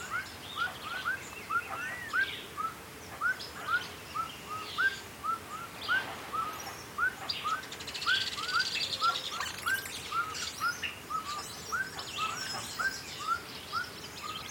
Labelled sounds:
Slaty-breasted Wood Rail (Aramides saracura)
- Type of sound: song
- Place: Alrededores Paso Centurión, Cerro Largo, Uruguay
- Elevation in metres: 70
- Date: 2020-11-02 07:00